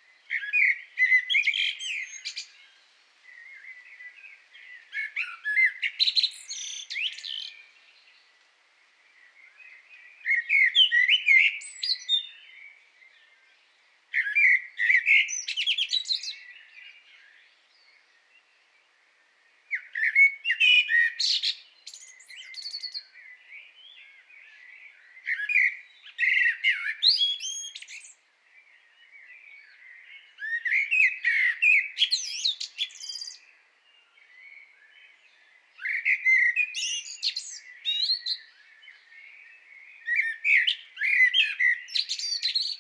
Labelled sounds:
Common Blackbird (Turdus merula)
- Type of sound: song